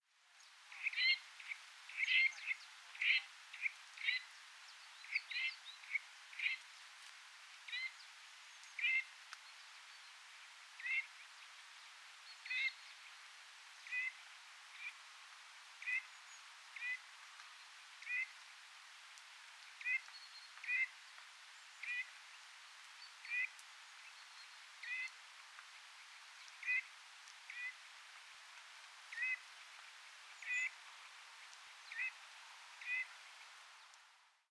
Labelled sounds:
Eurasian Nuthatch (Sitta europaea)
- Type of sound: call
- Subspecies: europaea
- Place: Järveküla, Tarvastu Parish, Viljandi County, Estonia
- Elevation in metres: 50
- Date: 2020-12-31 13:00
- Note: Faint dweet-calls. HPF, NR, intervals shortened